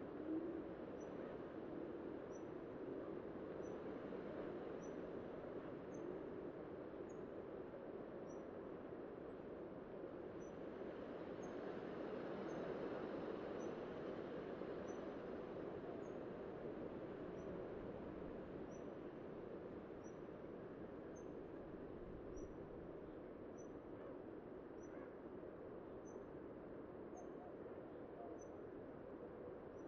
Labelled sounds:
Band-tailed Pigeon (Patagioenas fasciata)